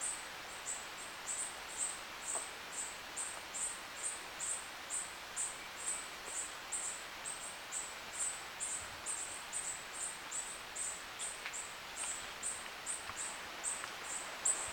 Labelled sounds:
Tawny-bellied Hermit (Phaethornis syrmatophorus)